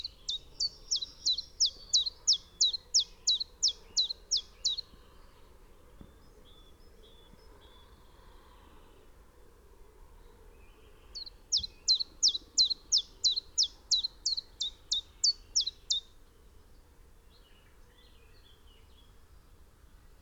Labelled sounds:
Common Chiffchaff (Phylloscopus collybita)
- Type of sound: song
- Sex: male
- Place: Ryedale District (near Helperthorpe), North Yorkshire, England, United Kingdom
- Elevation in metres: 80
- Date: 2014-04-15 06:59
- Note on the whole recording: Chiffchaff song ... not filtered ... parabolic ... traffic noise